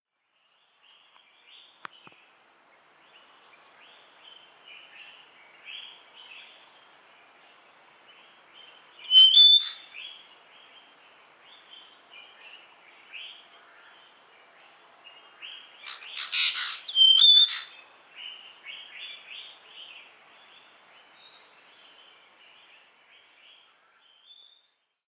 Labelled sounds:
White-crowned Robin-Chat (Cossypha albicapillus)
- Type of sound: call, song
- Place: Serrekunda, Kanifing Municipal Council, West Coast Region, Gambia
- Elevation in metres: 10
- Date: 2018-10-19 07:30